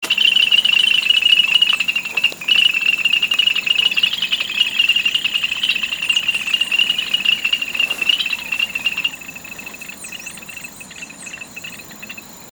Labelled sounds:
Russet-crowned Crake (Rufirallus viridis)
- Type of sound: canto
- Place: Mata do Pratinha, Palmas-TO, Tocantins, Brazil
- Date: 2016-04-09 10:45